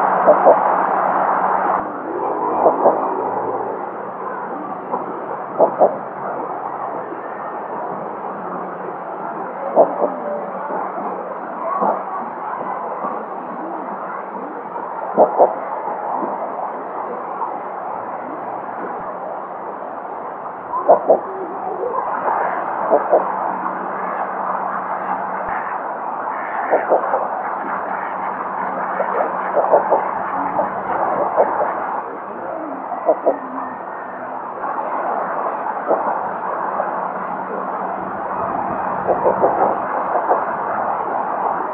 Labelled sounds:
Common Eider (Somateria mollissima)
- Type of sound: call